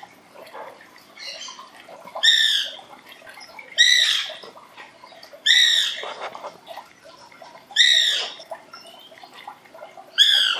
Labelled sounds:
White Woodpecker (Melanerpes candidus)
- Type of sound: alarm call